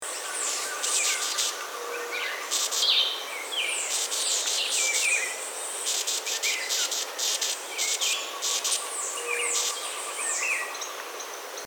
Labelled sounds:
Green-breasted Mango (Anthracothorax prevostii)
- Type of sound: call
- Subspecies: iridescens
- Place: Ayampe, Manabi, Ecuador
- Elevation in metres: 50
- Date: 2008-01-15 17:10